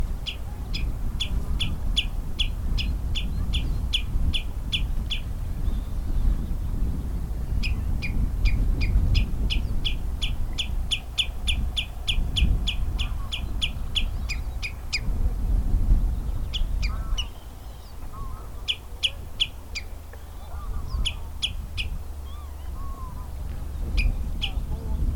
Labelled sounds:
Common Redshank (Tringa totanus)
- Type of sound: call
- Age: juvenile
- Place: Lochindorb, Highland Council, Scotland, United Kingdom
- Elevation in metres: 300
- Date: 2020-05-31 17:00